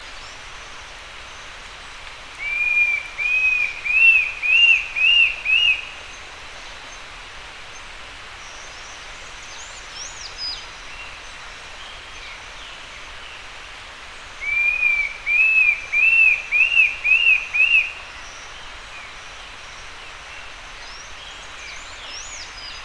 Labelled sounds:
Tufted Antshrike (Mackenziaena severa)